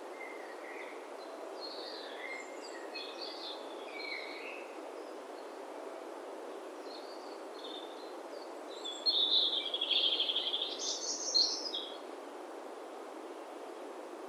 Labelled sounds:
European Robin (Erithacus rubecula)
- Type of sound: song